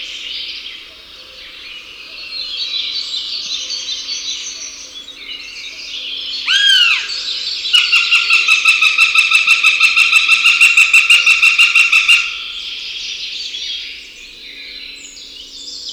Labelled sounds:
Northern Goshawk (Accipiter gentilis)
- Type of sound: call